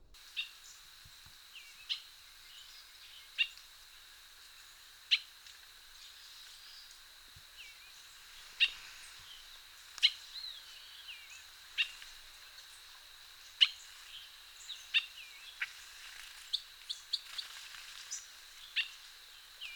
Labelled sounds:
Elegant Euphonia (Chlorophonia elegantissima)
- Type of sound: call
- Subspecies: elegantissima
- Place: Аројо Секо, Xico, Veracruz, Mexico
- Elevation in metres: 1400
- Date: 2021-01-18 08:00